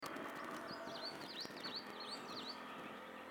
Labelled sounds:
Rufous-crowned Greenlet (Hylophilus poicilotis)
- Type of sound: song?
- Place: Pedra de Baú, Campos do Jordao, SP, Brazil
- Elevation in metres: 1700
- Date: 2010-08-28 11:01
- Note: Commonly heard, but best I have